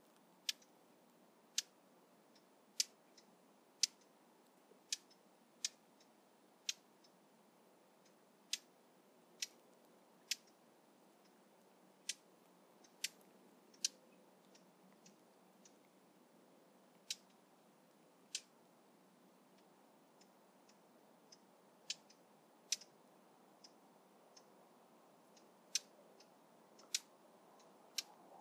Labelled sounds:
Lesser Whitethroat (Curruca curruca)
- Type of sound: call
- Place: Oder-Spree (near Spreenhagen), Brandenburg, Germany
- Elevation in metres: 40
- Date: 2021-08-22 06:04